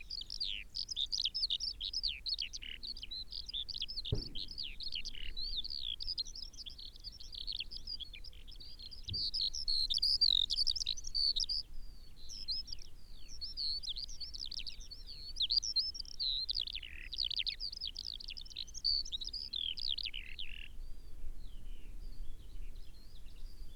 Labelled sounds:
Eurasian Skylark (Alauda arvensis)